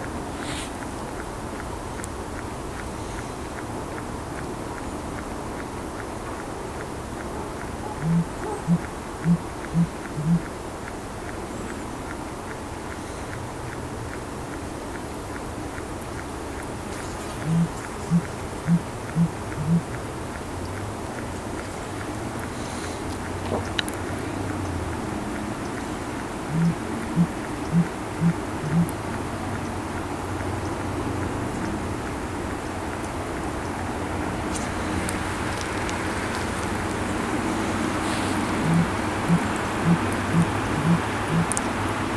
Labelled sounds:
Sooty Grouse (Dendragapus fuliginosus)
- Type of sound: song